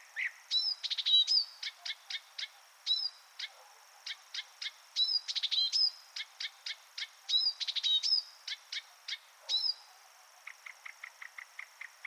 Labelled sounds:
Blyth's Reed Warbler (Acrocephalus dumetorum)
- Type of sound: song